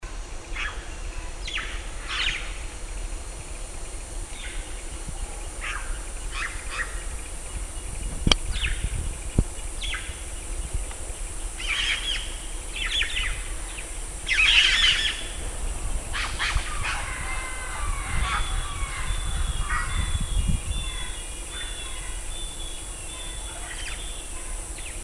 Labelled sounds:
Red-rumped Cacique (Cacicus haemorrhous)
- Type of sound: call, song
- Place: Itaituba, Para, Brazil
- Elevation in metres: 70
- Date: 2012-10-08 08:30